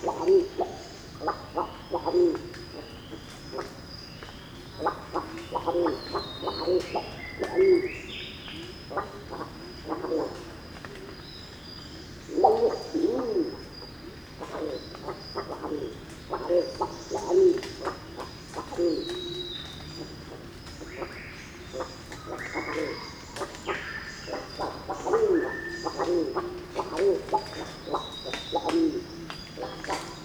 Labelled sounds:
Wompoo Fruit Dove (Ptilinopus magnificus)